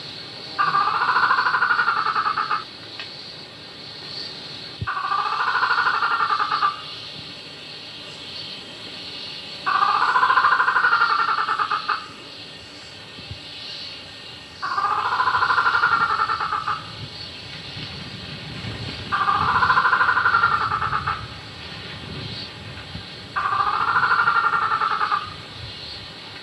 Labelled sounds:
Germain's Peacock-Pheasant (Polyplectron germaini)
- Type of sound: song